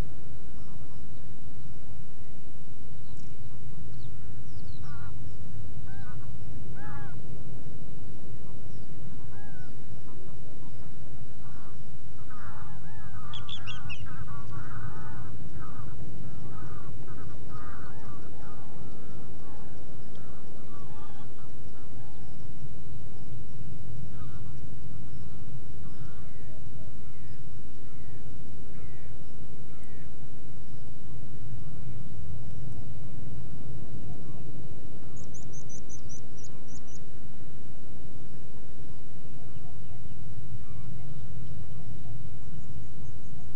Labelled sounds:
Greylag Goose (Anser anser)
- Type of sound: flight call